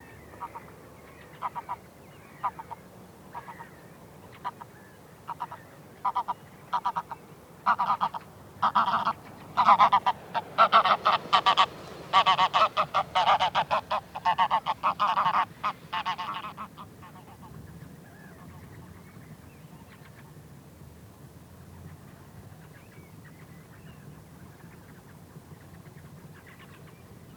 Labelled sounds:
Greylag Goose (Anser anser)
- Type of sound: flight call
- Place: Northumberland, England, United Kingdom
- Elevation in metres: 240
- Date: 1989-04-08 06:30
- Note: flock of 4